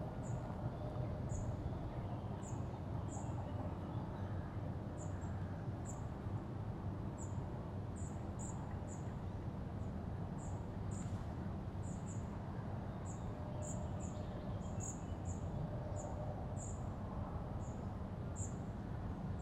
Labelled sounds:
Spotted Flycatcher (Muscicapa striata)
- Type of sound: call
- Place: Mykolaiv, Mykolaivs'kyi district, L'vivs'ka oblast, Ukraine
- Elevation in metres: 280
- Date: 2023-07-12 06:00